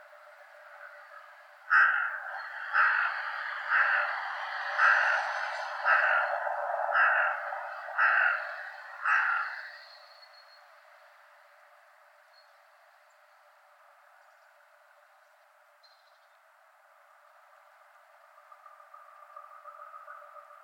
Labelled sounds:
Carrion Crow (Corvus corone)
- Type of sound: call